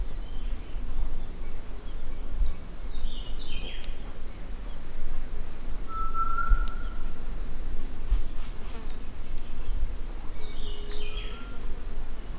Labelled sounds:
Thicket Tinamou (Crypturellus cinnamomeus)
- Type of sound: song
- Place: Amatlan, Veracruz, Mexico
- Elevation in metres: 700
- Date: 2007-06-03 17:30